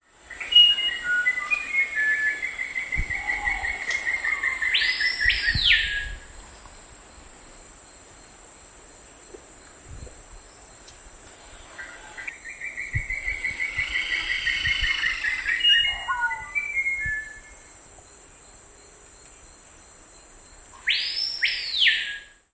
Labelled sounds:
Musician Wren (Cyphorhinus arada)
- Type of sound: song
- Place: Rio Grande forest reserve, Bolívar, Venezuela
- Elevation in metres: 160
- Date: 2015-02-06 00:00